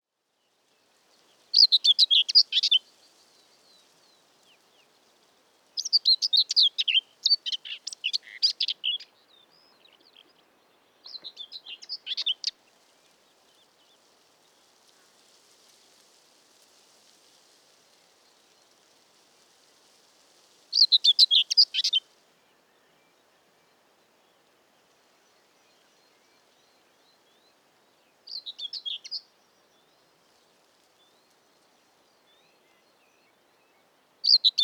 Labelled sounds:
Common Whitethroat (Curruca communis)
- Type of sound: song
- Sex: male
- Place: Kirikuküla, Tõrva Rural Municipality, Valga maakond, Estonia
- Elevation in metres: 90
- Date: 2023-05-23 10:30